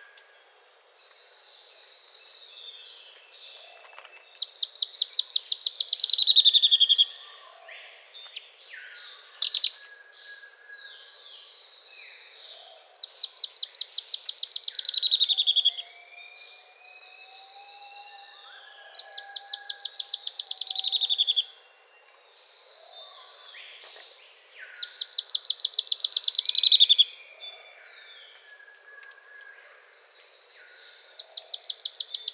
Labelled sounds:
Rufous-faced Antbird (Myrmelastes rufifacies)